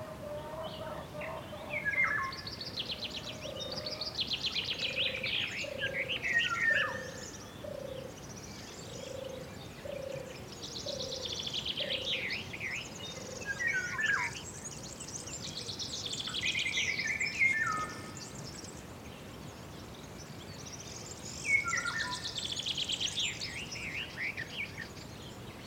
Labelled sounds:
Eurasian Golden Oriole (Oriolus oriolus)
- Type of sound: song